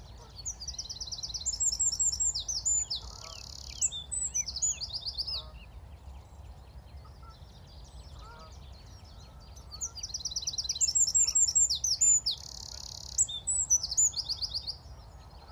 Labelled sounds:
Eurasian Wren (Troglodytes troglodytes)
- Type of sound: song
- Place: RSPB Otmoor -- Main Bridleway, Oxfordshire, England, United Kingdom
- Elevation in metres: 60
- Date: 2023-04-08 07:30